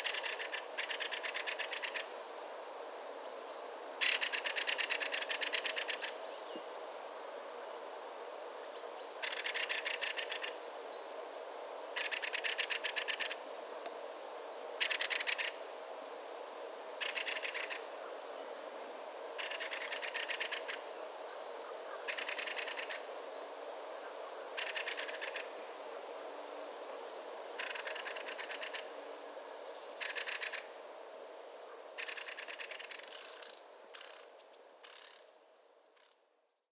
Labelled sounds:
Mistle Thrush (Turdus viscivorus)
- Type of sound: alarm call